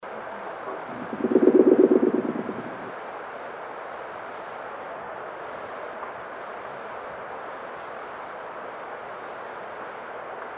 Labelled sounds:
Tawny-browed Owl (Pulsatrix koeniswaldiana)
- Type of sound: song
- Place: Parque Nacional de Itatiaia, Itatiaia, Rio de Janeiro, Brazil
- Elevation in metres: 1000
- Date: 1995-07-15 21:10
- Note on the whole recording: DCB 085-1